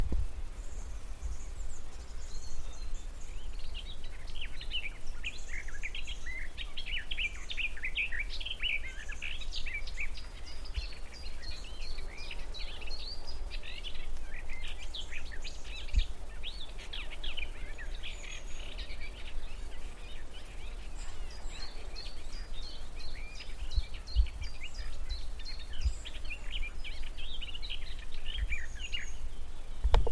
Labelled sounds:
Garden Warbler (Sylvia borin)
- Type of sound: song
- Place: Lurcy-Lévis, Allier, Auvergne-Rhône-Alpes, France
- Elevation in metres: 220
- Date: 2015-06-29 15:00